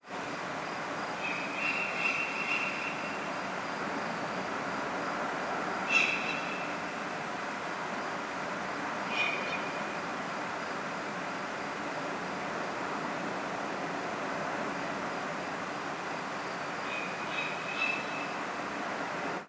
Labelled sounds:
Tawny Owl (Strix aluco)
- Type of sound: call
- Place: Arrondissement de Dax (near Capbreton), Landes, Nouvelle-Aquitaine, France
- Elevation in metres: 10
- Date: 2022-08-14 21:30